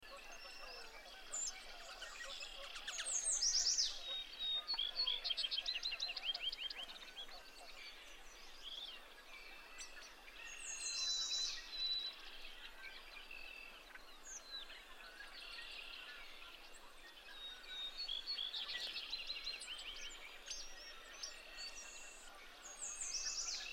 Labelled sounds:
Harris's Sparrow (Zonotrichia querula)
- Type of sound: call, song
- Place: 3 km south of Fishing Lake, Saskatchewan, Canada
- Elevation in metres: 550
- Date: 2013-05-18 07:50